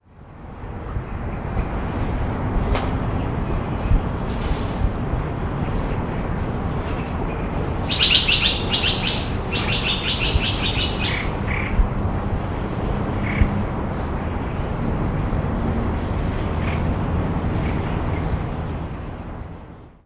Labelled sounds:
Olive-winged Bulbul (Pycnonotus plumosus)
- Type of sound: call, song
- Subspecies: plumosus
- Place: Dairy Farm Nature Park, Singapore
- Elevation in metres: 50
- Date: 2014-12-31 12:00